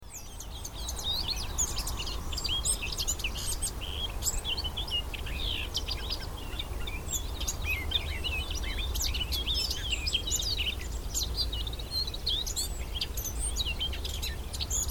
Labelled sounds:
Eurasian Blackcap (Sylvia atricapilla)
- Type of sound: subsong
- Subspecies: atricapilla
- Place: Mont Mourex, Gex, Ain, France
- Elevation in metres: 750
- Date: 2010-04-18 07:20
- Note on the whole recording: Subsong, reminiscent of Garden Warbler